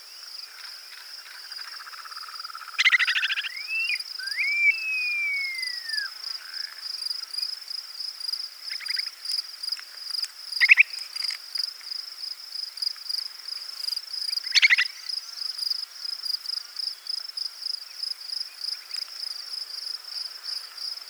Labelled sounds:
Upland Sandpiper (Bartramia longicauda)